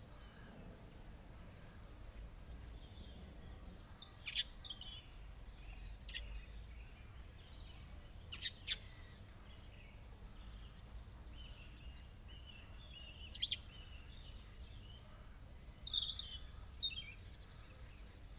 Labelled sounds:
Eurasian Tree Sparrow (Passer montanus)
- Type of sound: call